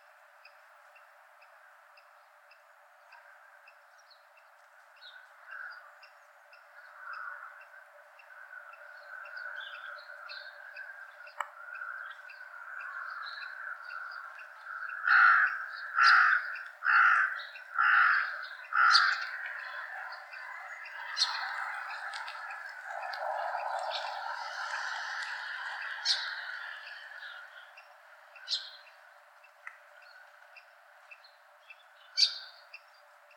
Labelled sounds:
Carrion Crow (Corvus corone)
- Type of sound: call